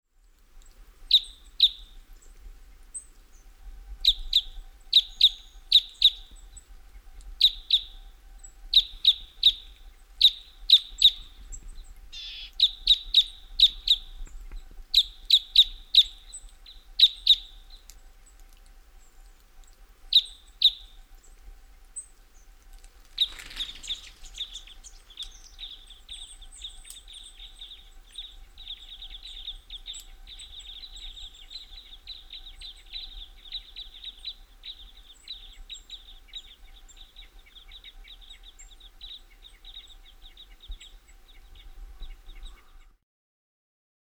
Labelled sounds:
Red Crossbill (Loxia curvirostra)
- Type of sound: call, flight call
- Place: Mława (near Mlawa), Mława County, Masovian Voivodeship, Poland
- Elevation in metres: 160
- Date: 2017-01-15 10:00